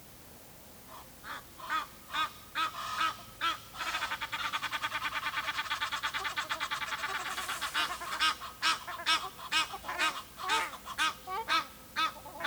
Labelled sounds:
Egyptian Goose (Alopochen aegyptiaca)
- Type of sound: call
- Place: Suedsee, Laupheim, Biberach, Tübingen, Baden-Württemberg, Germany
- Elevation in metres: 500
- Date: 2023-09-13 10:15